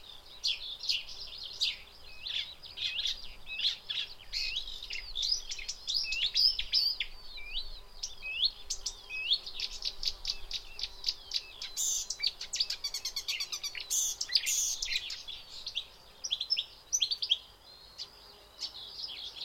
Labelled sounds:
Marsh Warbler (Acrocephalus palustris)
- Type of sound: song